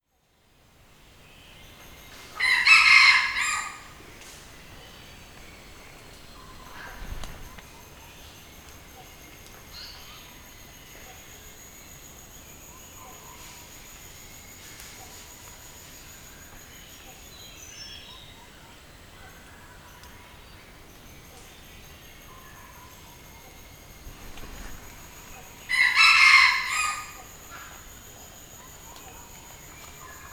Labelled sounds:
Red Junglefowl (Gallus gallus)
- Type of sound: alarm call
- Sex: male
- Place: Tham Jia Substation, Khlong Saeng Wildlife Sanctuary, Suratthani Province, Thailand
- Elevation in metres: 140
- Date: 2016-02-14 07:00
- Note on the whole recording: Five male junglefowl in the process of being chased by a weasel, which can be heard sprinting off at the end of the recording